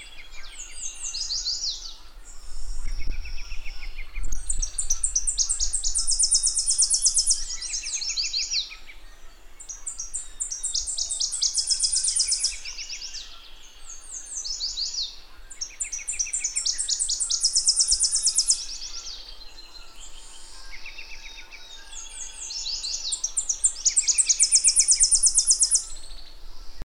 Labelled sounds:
Tennessee Warbler (Leiothlypis peregrina)
- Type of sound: song